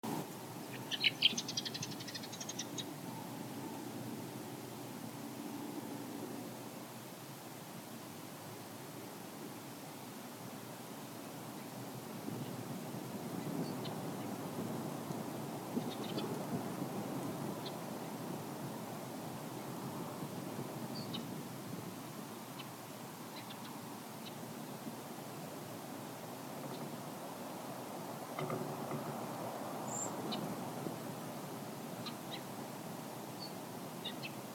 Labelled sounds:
Eurasian Tree Sparrow (Passer montanus)
- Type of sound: call
- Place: Augsburg, Siebenbrunn, wagu.wis, Germany
- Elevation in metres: 500
- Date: 2017-04-21 18:00